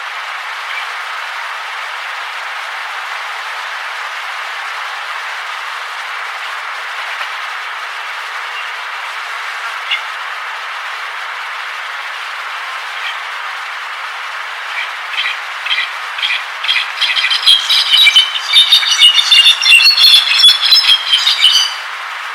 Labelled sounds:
Brown-backed Solitaire (Myadestes occidentalis)
- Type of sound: call, song
- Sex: male
- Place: Mesa El Campanero, Yécora, Sonora, Mexico
- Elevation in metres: 2100
- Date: 2015-08-14 09:30
- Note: Song starts with single phrases at 0:01, 0:07, 0:08-0:09, 0:10, 0:13, then the full song starting at 0:15. Amplification, low and high-pass filters used in Audacity. Bird along old segment of road going up the north slope of Mesa El Campanero not far below the top. Habitat was oak-pine-madrone forest